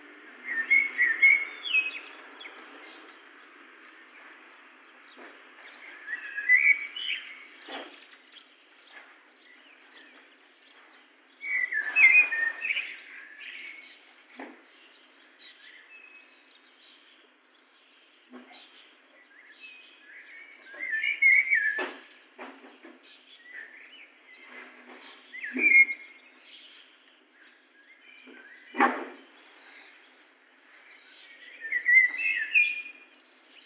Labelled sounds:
Common Blackbird (Turdus merula)
- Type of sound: song